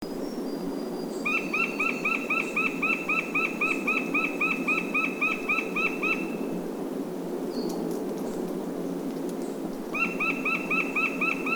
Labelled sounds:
Helmeted Woodpecker (Celeus galeatus)
- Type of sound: song
- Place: Monte Alegre, Telêmaco Borba, Paraná, Brazil
- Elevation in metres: 850
- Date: 2014-07-22 07:00